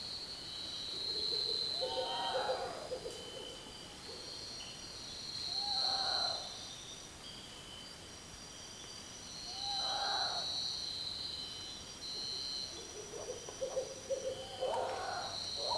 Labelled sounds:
Mottled Owl (Strix virgata)